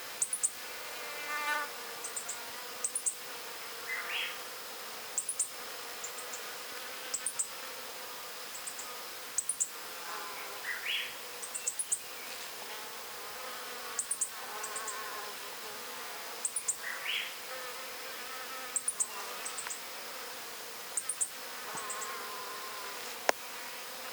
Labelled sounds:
Yellow-browed Seedeater (Crithagra whytii)
- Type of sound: Call